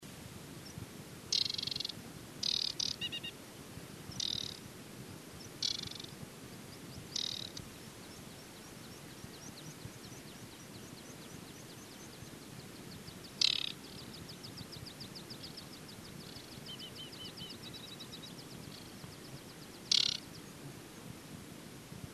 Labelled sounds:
Aquatic Warbler (Acrocephalus paludicola)
- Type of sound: song
- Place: Budy, Poland
- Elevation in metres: 105
- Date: 1988-06-29
- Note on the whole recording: Individual 6. Ref. tape B 146-164